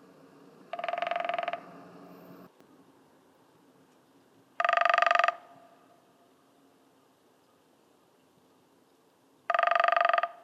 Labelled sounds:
Arizona Woodpecker (Leuconotopicus arizonae)
- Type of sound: drumming